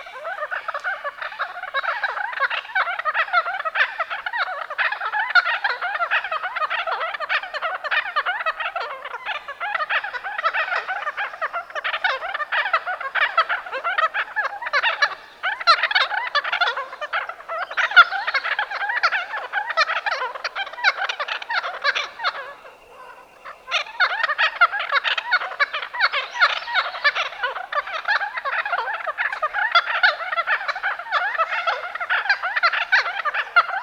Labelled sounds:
Maroon-fronted Parrot (Rhynchopsitta terrisi)
- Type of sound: call